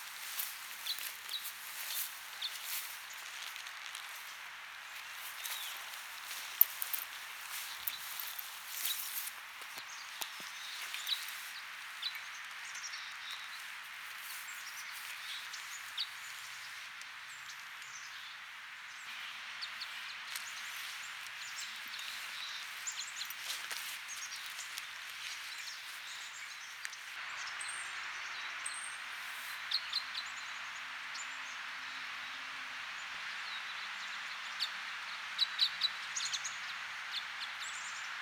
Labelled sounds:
Red Crossbill (Loxia curvirostra)
- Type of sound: flight call
- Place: Grandview Cemetery, Fort Collins, Larimer County, Colorado, United States
- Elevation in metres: 1500
- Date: 2017-09-29 08:00
- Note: Recording high-pass filtered, and spliced